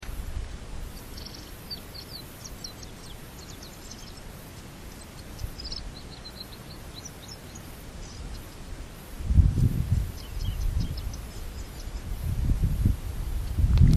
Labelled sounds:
Grass Wren (Cistothorus platensis)
- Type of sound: song
- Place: Brazil Banhado do Maçarico, Rio Grande, Rio Grande do Sul, Brazil
- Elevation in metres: 13
- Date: 2012-05-01 15:00